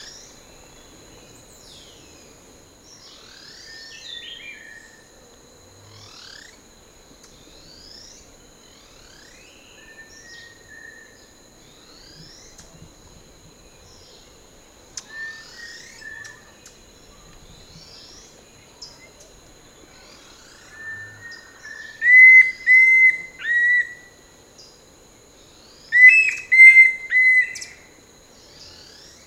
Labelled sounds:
Pheasant Cuckoo (Dromococcyx phasianellus)